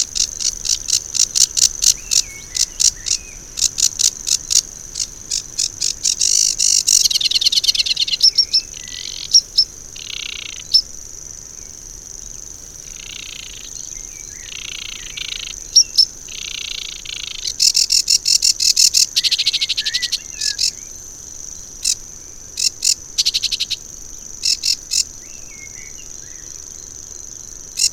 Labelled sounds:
Sedge Warbler (Acrocephalus schoenobaenus)
- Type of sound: song